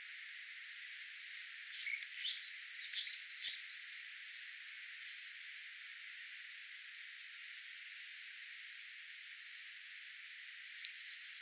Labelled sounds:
Anna's Hummingbird (Calypte anna)
- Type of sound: song